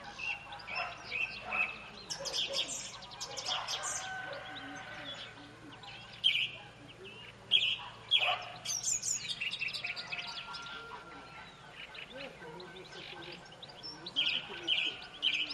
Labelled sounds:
Song Thrush (Turdus philomelos)
- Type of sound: song